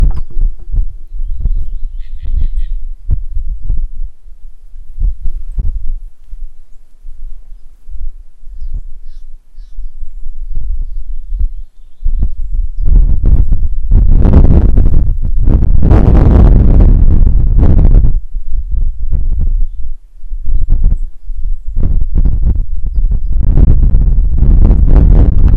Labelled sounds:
Inca Jay (Cyanocorax yncas)
- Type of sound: call, song
- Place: Angostura, Antioquia, Colombia
- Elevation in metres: 2700
- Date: 2016-04-14 09:30